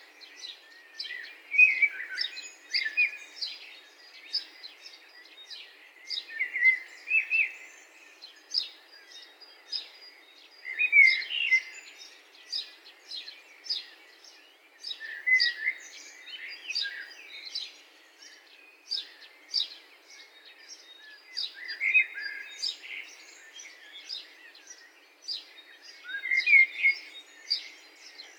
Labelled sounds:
House Sparrow (Passer domesticus)